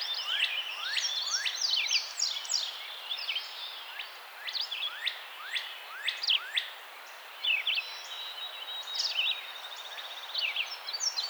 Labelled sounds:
Red-eyed Vireo (Vireo olivaceus)
- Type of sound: song
- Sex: male
- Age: adult
- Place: Grove Hill Boat Launch, Page County, Virginia, United States
- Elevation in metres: 260
- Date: 2023-05-19 10:19